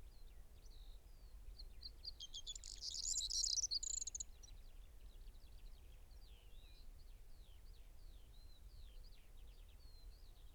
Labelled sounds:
Corn Bunting (Emberiza calandra)
- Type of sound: song